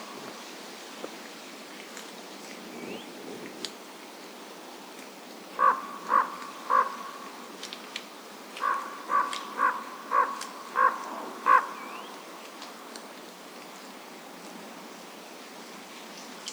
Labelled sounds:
Northern Raven (Corvus corax)
- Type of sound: flight call